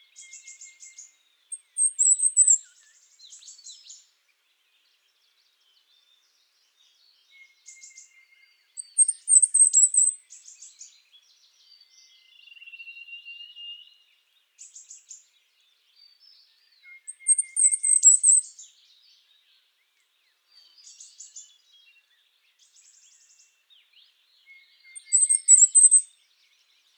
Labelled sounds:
Chestnut-crowned Warbler (Phylloscopus castaniceps)
- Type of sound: song